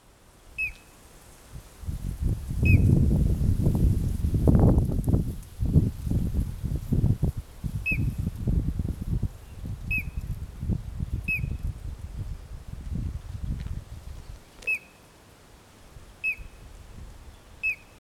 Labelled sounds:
Collared Crescentchest (Melanopareia torquata)
- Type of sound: song
- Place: Riacho dos Machados, Minas Gerais, Brazil
- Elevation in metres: 850
- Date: 2012-10-16 09:00
- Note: Specimen displayed in an area of transition between the Cerrado (savanna) and Caatinga